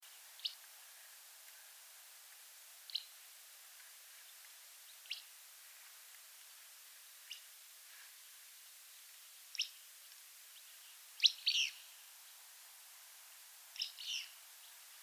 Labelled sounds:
Willow Flycatcher (Empidonax traillii)
- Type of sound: call, song
- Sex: male, uncertain
- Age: adult
- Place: El Doctor, Sonora, Mexico
- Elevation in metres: 5
- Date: 2021-05-21 09:35
- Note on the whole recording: calls and song from at least three migrants that are on a stopover, and are 2-5 m up around a huge tamarisk tree, occasionally out into a neighboring mesquite; they seem to stir each other up at times and at others act like feeding territories are being defended; interval shortened at 2:33; pip call after 3:21, 3:30, 3:40 much like Alder, but OK for Willow; shortened at 4:20, more Alder-like calls, (overall, some made by birds that sing like Willow, and all believed to be Willow)